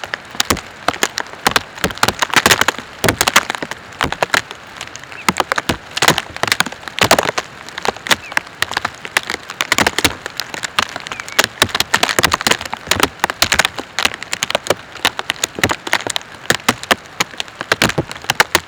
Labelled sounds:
Common Redshank (Tringa totanus)
- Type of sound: nocturnal flight call